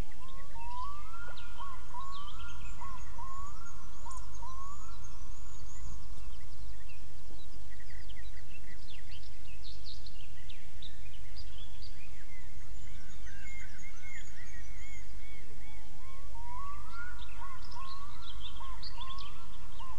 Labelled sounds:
Black-throated Loon (Gavia arctica)